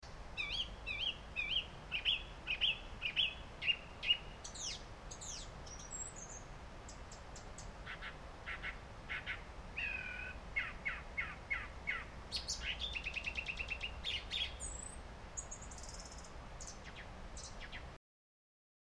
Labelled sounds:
Song Thrush (Turdus philomelos)
- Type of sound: song
- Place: Sallèdes, Puy-de-Dôme, Auvergne-Rhône-Alpes, France
- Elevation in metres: 600
- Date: 2018-03-24 18:30
- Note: Singing in a bush, next to a small road. Close to houses